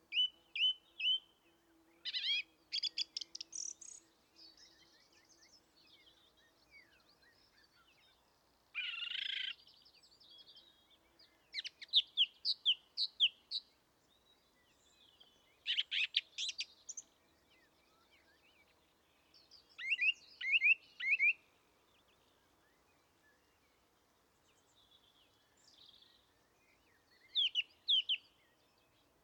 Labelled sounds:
Song Thrush (Turdus philomelos)
- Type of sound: song